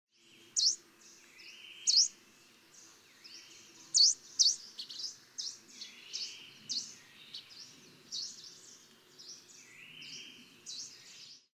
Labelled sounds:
Greenish Warbler (Phylloscopus trochiloides)
- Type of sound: call
- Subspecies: obscuratus
- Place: Beishan National Forest Park, Qinghai, China
- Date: 2019-07-07 08:00